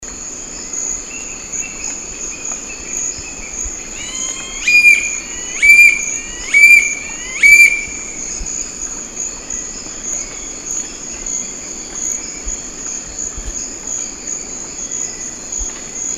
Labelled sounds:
Uniform Woodcreeper (Hylexetastes uniformis)
- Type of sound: song
- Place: Itaituba, Para, Brazil
- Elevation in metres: 70
- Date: 2012-12-11 05:30